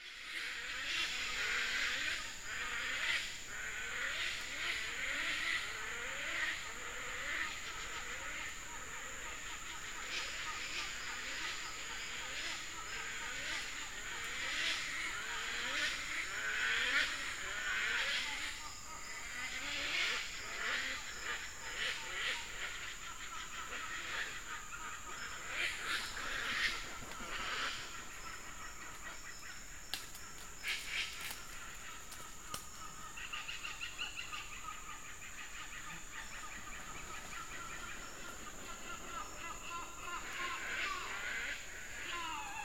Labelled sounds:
White-thighed Hornbill (Bycanistes albotibialis)
- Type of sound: call
- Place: Lompole, Bandundu, Mai-Ndombe, Congo (Democratic Republic)
- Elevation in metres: 360
- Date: 2023-02-23
- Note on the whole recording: A big mix of the 2 species